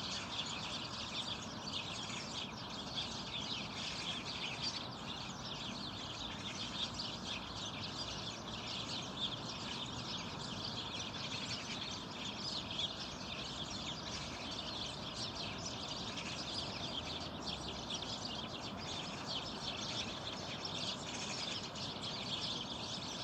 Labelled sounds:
House Sparrow (Passer domesticus)
- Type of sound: song